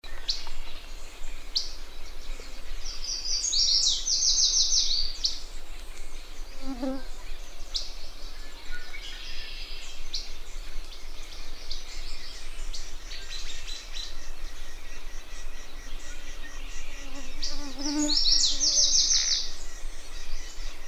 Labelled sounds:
Least Flycatcher (Empidonax minimus)
- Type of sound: km south of Fishing Lake, SK call
- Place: Canada
- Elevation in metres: 3
- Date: 2013-07-01 20:57